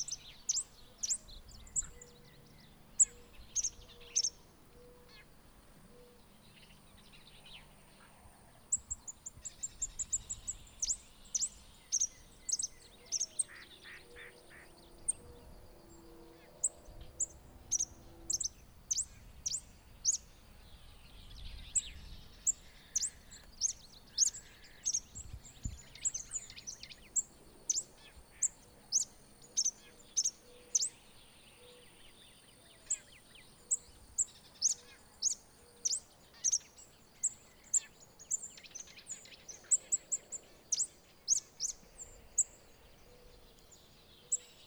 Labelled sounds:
Botteri's Sparrow (Peucaea botterii)
- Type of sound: song